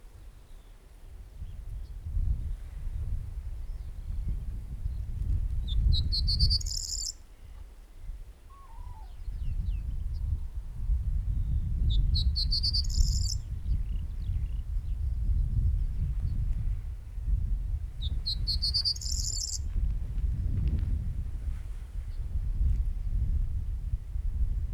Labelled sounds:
Corn Bunting (Emberiza calandra)
- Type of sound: song
- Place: Gmina Góra (near Radosław), górowski, Dolnośląskie, Poland
- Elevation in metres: 80
- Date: 2020-04-20 19:00